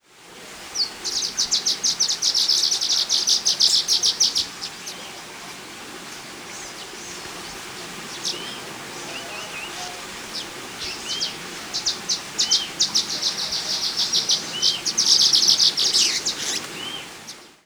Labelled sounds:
Violet-green Swallow (Tachycineta thalassina)
- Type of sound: call
- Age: adult
- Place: San Jose, Santa Clara County, California, United States
- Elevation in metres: 140
- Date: 2020-04-26 09:30
- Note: High-pass filtering applied